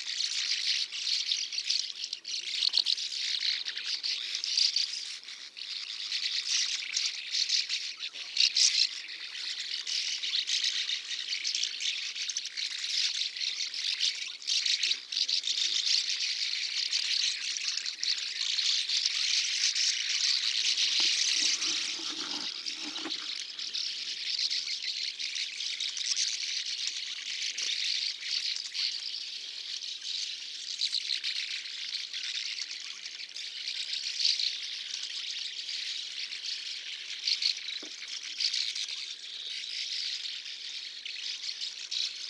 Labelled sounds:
Pale Martin (Riparia diluta)